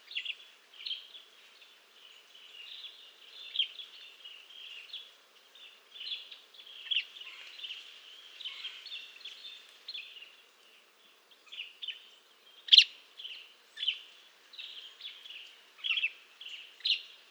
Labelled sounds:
Grey Silky-flycatcher (Ptiliogonys cinereus)
- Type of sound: call